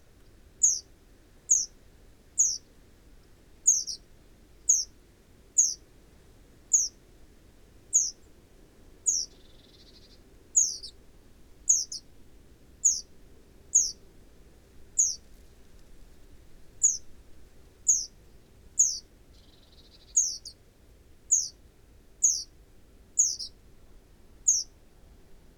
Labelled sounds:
Great Tit (Parus major)
- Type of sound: call